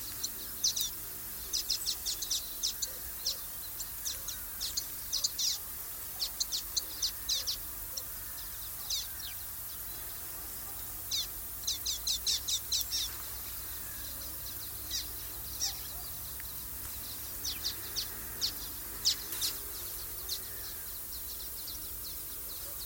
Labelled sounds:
Common Waxbill (Estrilda astrild)
- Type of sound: call
- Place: Parque de Lazer do Castelinho (near Vila Nova de Cerveira), Vila Nova de Cerveira, Viana do Castelo, Portugal
- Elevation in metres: 0
- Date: 2021-11-06 11:32